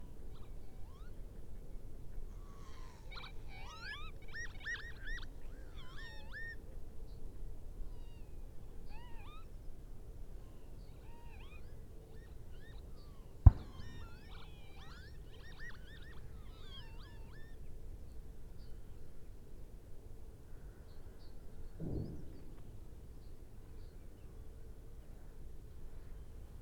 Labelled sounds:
Northern Lapwing (Vanellus vanellus)
- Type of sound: flight call, song
- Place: Ryedale District (near West Lutton), North Yorkshire, England, United Kingdom
- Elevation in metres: 110
- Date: 2016-03-06 07:54
- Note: Lapwing flight song ... not filtered ... parabolic ... background noise